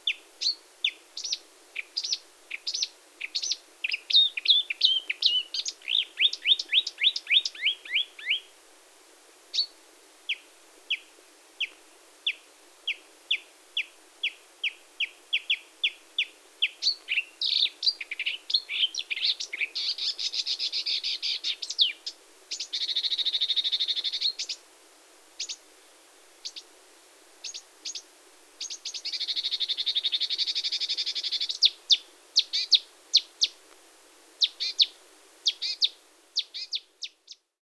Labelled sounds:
Marsh Warbler (Acrocephalus palustris)
- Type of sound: song